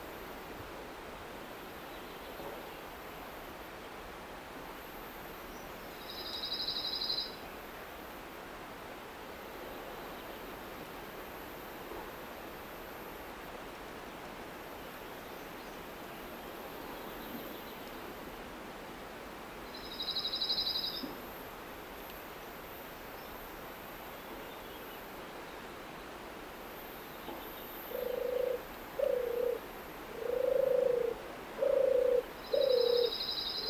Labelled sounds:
European Turtle Dove (Streptopelia turtur)
- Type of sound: song
- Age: adult
- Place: Arrondissement de Calvi (near Galéria), Haute-Corse, Corsica, France
- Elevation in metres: 120
- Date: 2023-07-06 12:45